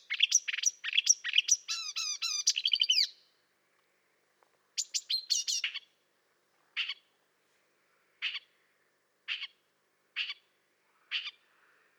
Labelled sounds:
Marsh Warbler (Acrocephalus palustris)
- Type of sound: song